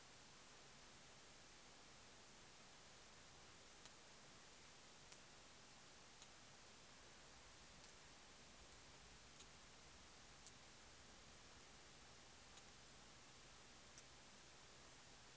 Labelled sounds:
Speckled Bush-cricket (Leptophyes punctatissima)
- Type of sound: calling song